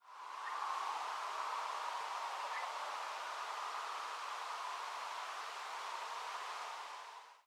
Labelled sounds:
Pied Avocet (Recurvirostra avosetta)
- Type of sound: flight call, nocturnal flight call
- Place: Hov, Uppsala, Uppsala län, Sweden
- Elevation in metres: 30
- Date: 2022-05-17 00:56